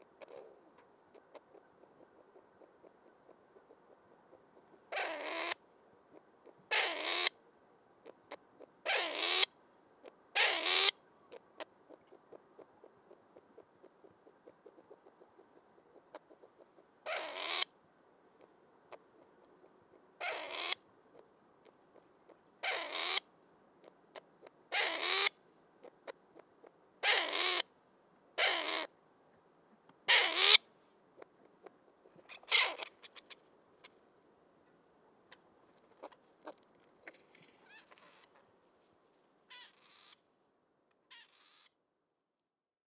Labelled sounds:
Grey Partridge (Perdix perdix)
- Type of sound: song